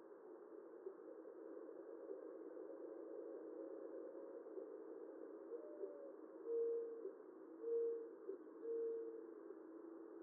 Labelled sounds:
Mourning Dove (Zenaida macroura)